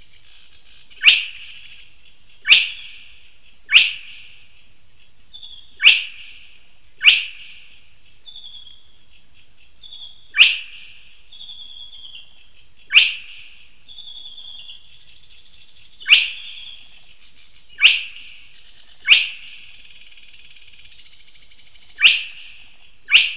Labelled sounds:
Spotted Crake (Porzana porzana)
- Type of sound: song